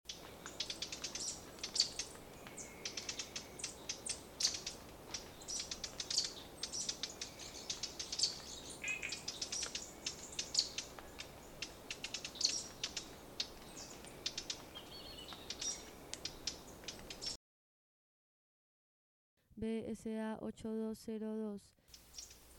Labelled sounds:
Streaked Tuftedcheek (Pseudocolaptes boissonneautii)
- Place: Vereda Carrizal, Sisavita, Colombia
- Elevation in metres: 2400
- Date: 2002-03-20